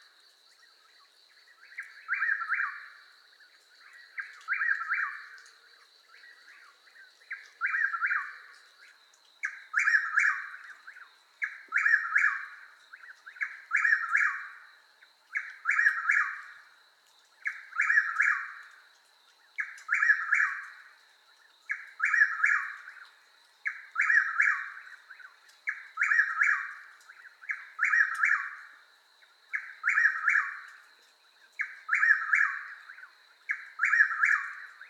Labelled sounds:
Chuck-will's-widow (Antrostomus carolinensis)
- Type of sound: song